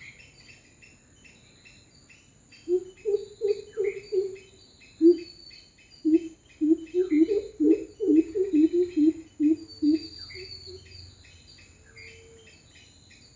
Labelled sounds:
Greater Coucal (Centropus sinensis)